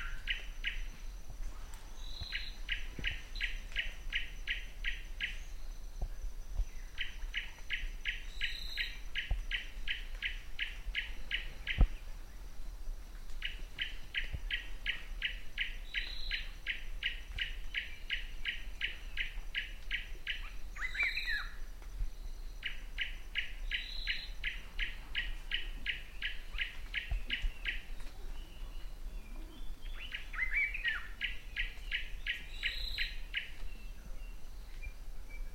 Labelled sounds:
Grey-backed Camaroptera (Camaroptera brevicaudata)
- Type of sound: song